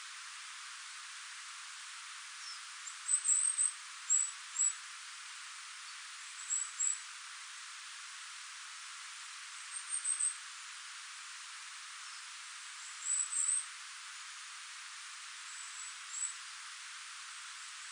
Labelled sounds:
Goldcrest (Regulus regulus)
- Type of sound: call